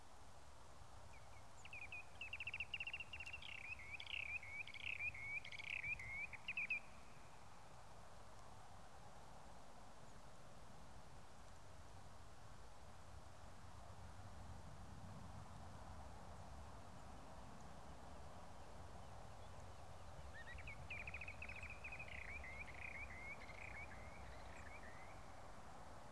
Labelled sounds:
Short-billed Dowitcher (Limnodromus griseus)
- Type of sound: song
- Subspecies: caurinus
- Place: Crag Lake, Tagish, Yukon, Canada
- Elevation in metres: 800
- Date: 2022-05-14 09:30